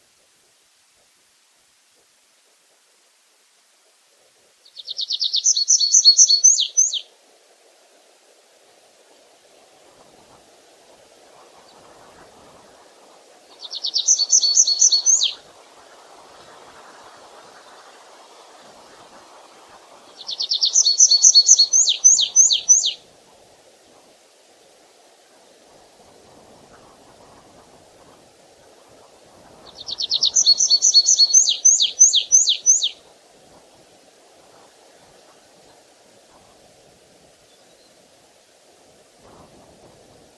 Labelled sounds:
Tree Pipit (Anthus trivialis)
- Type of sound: song